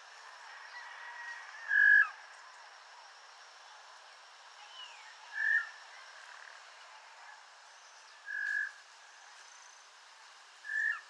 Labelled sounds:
Lesser Ground Cuckoo (Morococcyx erythropygus)